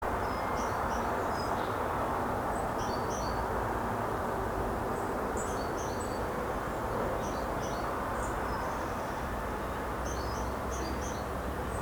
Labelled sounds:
Great Tit (Parus major)
- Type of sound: call
- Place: Petriano, Provincia di Pesaro e Urbino, Marche, Italy
- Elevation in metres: 190
- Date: 2016-10-26 10:30
- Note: In a little wood